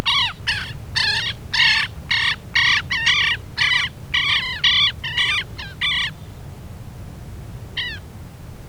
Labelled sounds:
Southern Lapwing (Vanellus chilensis)
- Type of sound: flight call, song
- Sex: female, male
- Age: adult
- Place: Casablanca, Valparaiso, Valparaíso, Chile
- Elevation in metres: 10
- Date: 2023-01-08 09:00